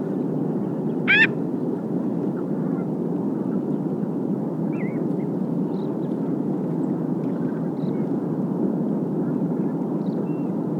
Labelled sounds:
Marbled Godwit (Limosa fedoa)
- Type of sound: call